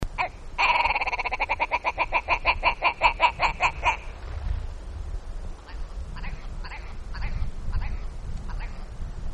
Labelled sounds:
Willow Ptarmigan (Lagopus lagopus)
- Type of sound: call, song
- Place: Hogan Creek - Station 3, Denali National Park, AK, United States
- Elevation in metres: 888
- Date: 2012-06-01 00:35